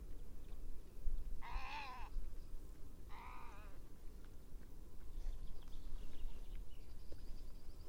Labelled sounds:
Little Egret (Egretta garzetta)
- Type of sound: flight call
- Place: Great Britain (near Aldcliffe), Lancashire, England, United Kingdom
- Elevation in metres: 10
- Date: 2021-04-11 13:30